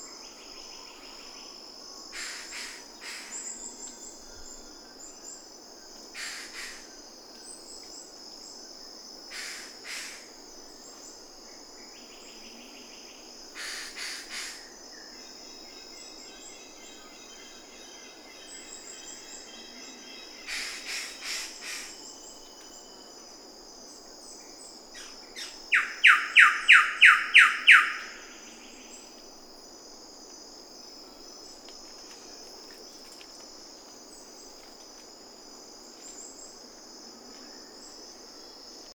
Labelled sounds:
Wilson's Bird-of-paradise (Diphyllodes respublica)
- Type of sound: song